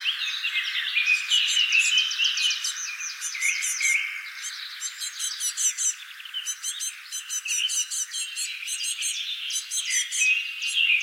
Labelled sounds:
Great Tit (Parus major)
- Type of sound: call
- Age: juvenile
- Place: Siebentischwald, Augsburg, Bavarian Swabia, Bavaria, Germany
- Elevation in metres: 500
- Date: 2014-06-02 06:30